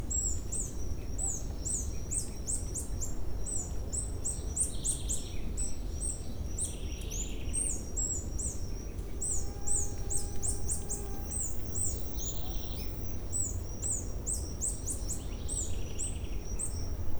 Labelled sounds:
Reddish Hermit (Phaethornis ruber)
- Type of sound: song
- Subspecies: ruber
- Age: adult
- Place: Morro das Andorinhas, Niterói, Rio de Janeiro, Brazil
- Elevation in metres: 120
- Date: 2020-02-04 07:00